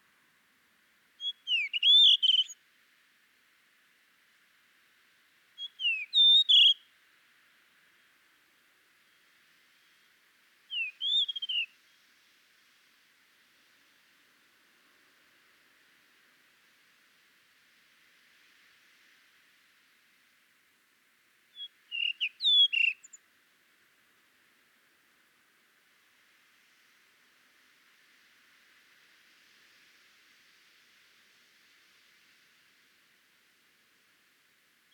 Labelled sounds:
Blue Rock Thrush (Monticola solitarius)
- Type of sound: song